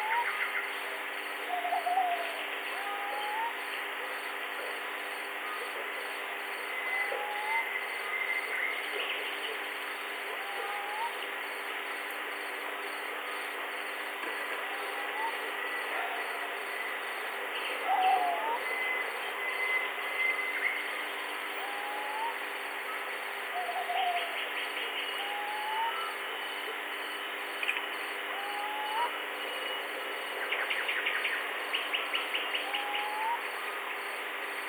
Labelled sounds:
Tawny Owl (Strix aluco)
- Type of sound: song